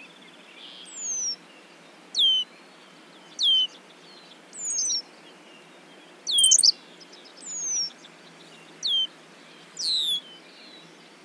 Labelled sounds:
Henslow's Sparrow (Centronyx henslowii)
- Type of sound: song